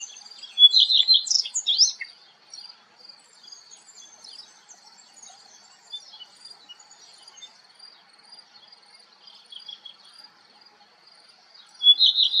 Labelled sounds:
Common Redstart (Phoenicurus phoenicurus)
- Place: Reinach, Arlesheim, Basel-Landschaft, Switzerland
- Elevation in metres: 360
- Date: 2022-05-14 09:30